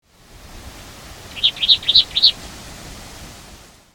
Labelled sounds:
Sombre Tit (Poecile lugubris)
- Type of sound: song
- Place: Terassite, Strelcha, Pazardzhik Province, Bulgaria
- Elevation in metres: 600
- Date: 2015-07-11 16:07